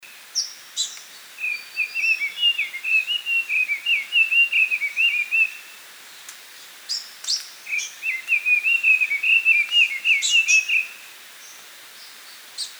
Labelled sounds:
Blue-fronted Blue Flycatcher (Cyornis hoevelli)
- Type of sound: song
- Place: Wolo, Kolaka Regency, South East Sulawesi, Indonesia
- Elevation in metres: 1890
- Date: 2018-09-19 07:13